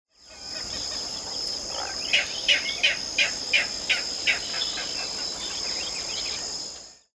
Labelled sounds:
King Rail (Rallus elegans)
- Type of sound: call
- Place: Viera Wetlands, Florida, United States
- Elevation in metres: 10
- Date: 2017-04-05 08:09